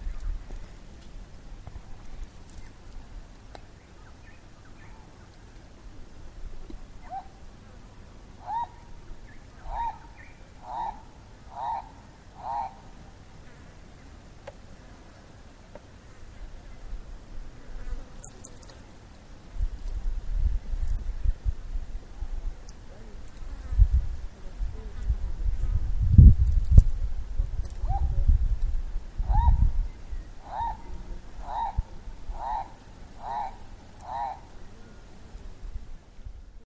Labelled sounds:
Schalow's Turaco (Tauraco schalowi)
- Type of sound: song